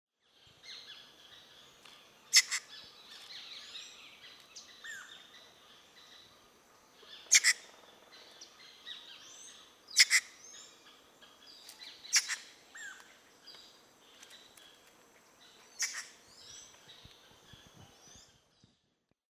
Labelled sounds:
Band-backed Wren (Campylorhynchus zonatus)
- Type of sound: call
- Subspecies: costaricensis
- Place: La Selva, Sarapiqui, Heredia, Costa Rica
- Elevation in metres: 35
- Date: 2010-02-09 11:50